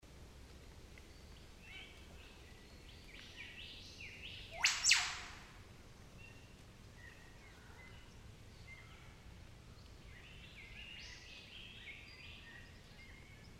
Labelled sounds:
Eastern Whipbird (Psophodes olivaceus)
- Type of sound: call, song
- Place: Danbulla, Tablelands Regional, Queensland, Australia
- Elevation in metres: 700
- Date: 2010-10-05 07:30